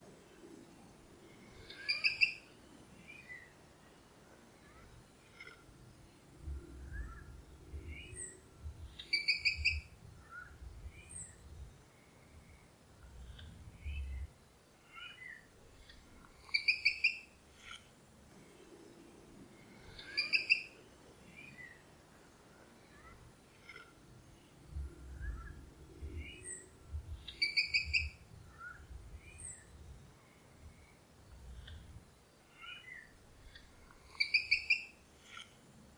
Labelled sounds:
Buff-breasted Tody-Tyrant (Hemitriccus mirandae)
- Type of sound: song
- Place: Ubajara, Ubajara, State of Ceará, Brazil
- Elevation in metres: 850
- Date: 2012-05-19 10:00